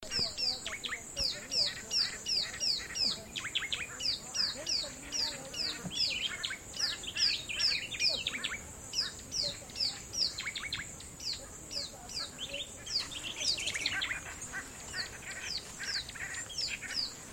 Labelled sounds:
Rattling Cisticola (Cisticola chiniana)
- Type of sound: song
- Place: Brindavan River Camp, Zambezi River, Zambia
- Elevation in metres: 360
- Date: 2014-12-28 15:00